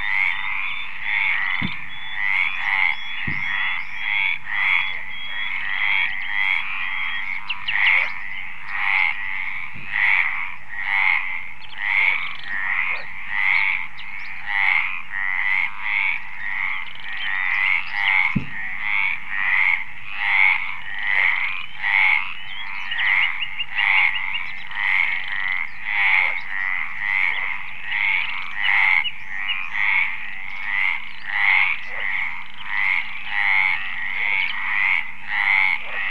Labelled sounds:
Baillon's Crake (Zapornia pusilla)